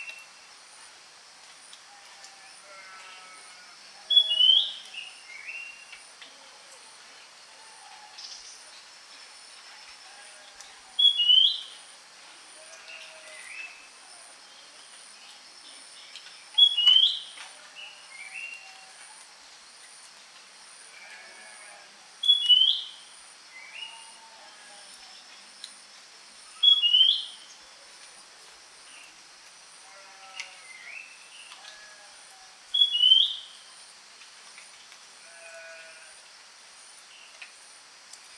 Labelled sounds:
Javan Black-capped Babbler (Pellorneum capistratum)
- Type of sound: song